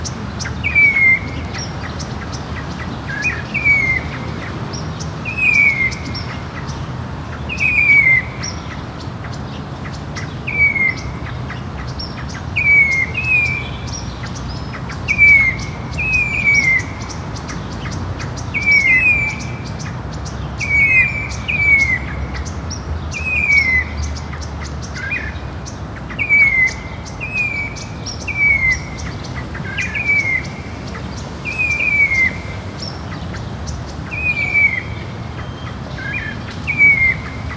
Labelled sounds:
Rufous-backed Thrush (Turdus rufopalliatus)
- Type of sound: alarm call
- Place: Universidad Michoacana university campus, Morelia, Mexico
- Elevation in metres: 1900
- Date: 2012-06-19 11:30
- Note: Urban park. A pair of birds. In response to my presence near the fledgling